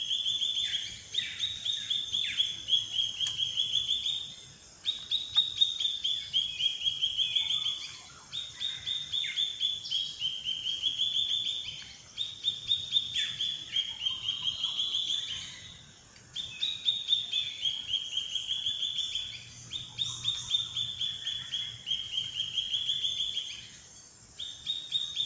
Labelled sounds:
Scaly-throated Leaftosser (Sclerurus guatemalensis)
- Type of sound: song